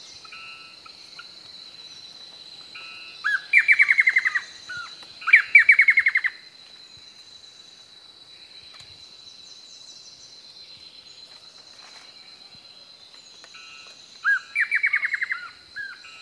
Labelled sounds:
Blackish Antbird (Cercomacroides nigrescens)
- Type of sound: call, song
- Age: adult
- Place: Plataforma, San Martin, Peru
- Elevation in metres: 1600
- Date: 2013-06-27 06:30